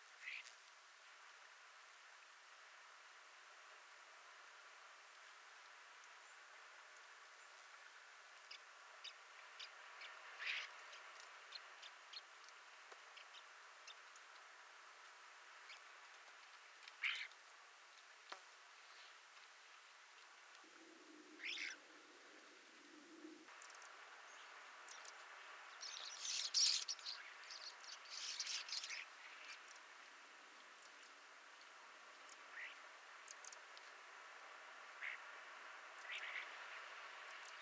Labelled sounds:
Common Starling (Sturnus vulgaris)